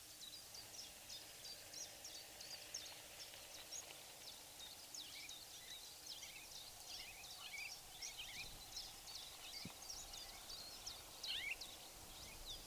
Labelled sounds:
Common Chiffchaff (Phylloscopus collybita)